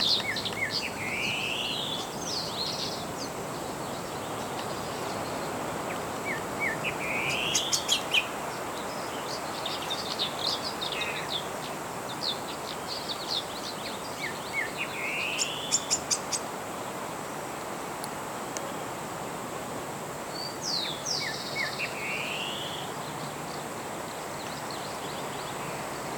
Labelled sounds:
Blue-grey Saltator (Saltator coerulescens)